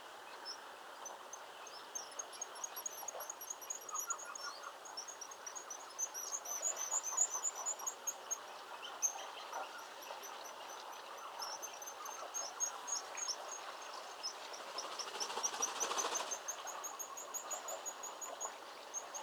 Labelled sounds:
Black Guillemot (Cepphus grylle)